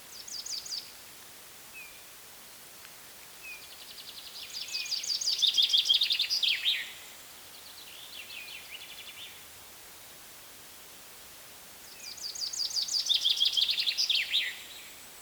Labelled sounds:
Common Chaffinch (Fringilla coelebs)
- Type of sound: song